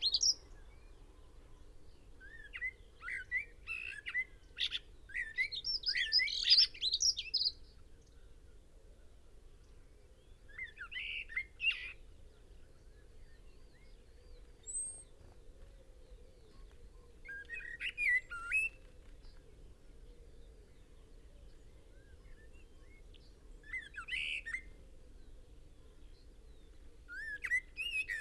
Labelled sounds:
Common Blackbird (Turdus merula)